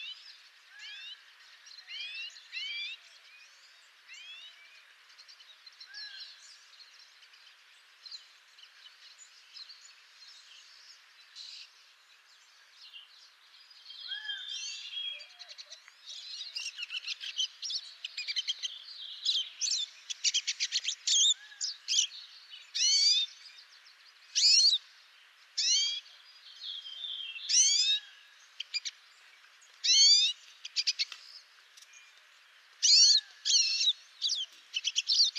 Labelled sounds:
Pine Siskin (Spinus pinus)